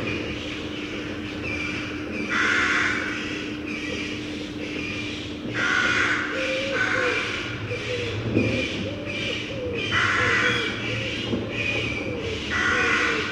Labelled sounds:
Rook (Corvus frugilegus)